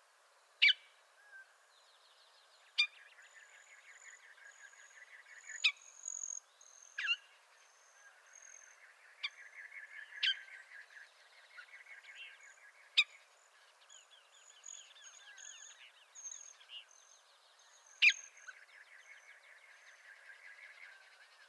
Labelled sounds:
Bullock's Oriole (Icterus bullockii)
- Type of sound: dawn calling